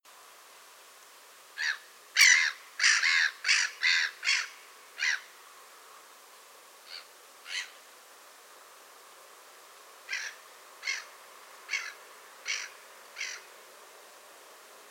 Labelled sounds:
Black-headed Gull (Chroicocephalus ridibundus)
- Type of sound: nocturnal flight call
- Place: Bodegraven, Bodegraven-Reeuwijk, Zuid-Holland, Netherlands
- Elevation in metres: 0
- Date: 2021-04-20 01:06